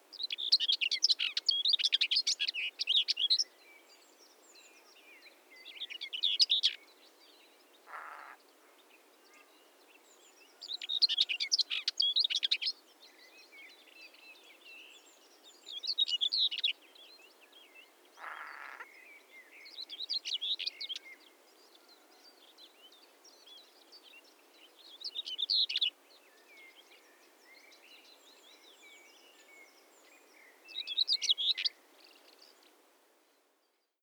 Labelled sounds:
Common Whitethroat (Curruca communis)
- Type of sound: song